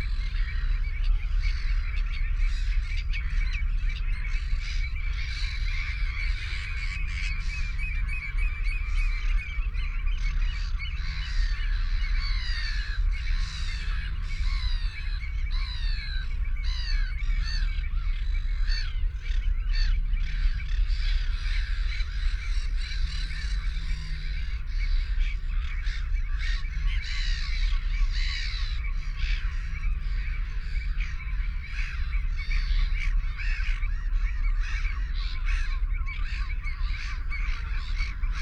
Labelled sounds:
Black-headed Gull (Chroicocephalus ridibundus)
- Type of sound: call